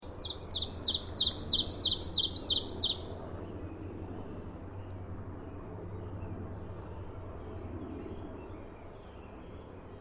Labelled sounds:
Ovenbird (Seiurus aurocapilla)
- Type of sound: song
- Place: Tolland, Tolland, Connecticut, United States
- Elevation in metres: 110
- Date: 2011-05-07 11:00
- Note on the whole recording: Bird singing from a fairly exposed branch of tree, in a woodland beside the Willimantic River